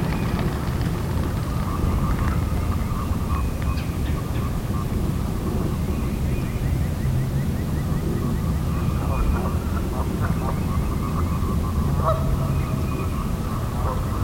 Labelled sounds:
Common Merganser (Mergus merganser)
- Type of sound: call